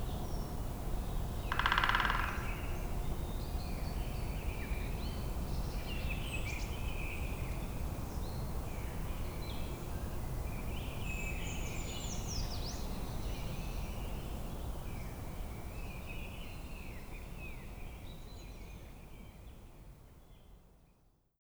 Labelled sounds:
Great Spotted Woodpecker (Dendrocopos major)